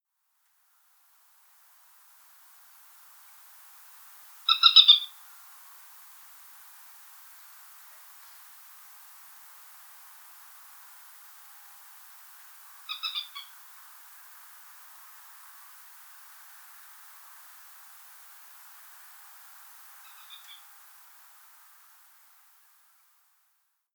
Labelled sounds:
Common Moorhen (Gallinula chloropus)
- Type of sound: nocturnal flight call
- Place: Arnhem, Arnhem, Gelderland, Netherlands
- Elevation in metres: 10
- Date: 2020-02-04 05:13
- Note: three times the 4-call type